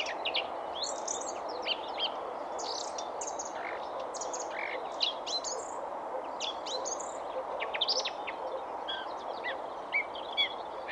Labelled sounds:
Song Thrush (Turdus philomelos)